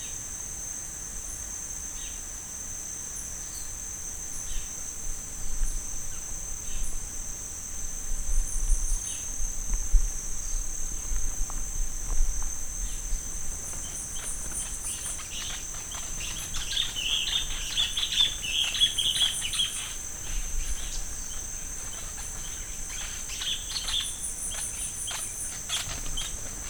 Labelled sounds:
Yellow-bellied Elaenia (Elaenia flavogaster)
- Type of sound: song